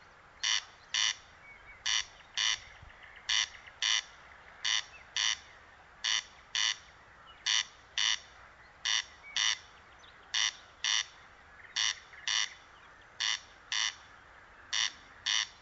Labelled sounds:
Corn Crake (Crex crex)
- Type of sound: song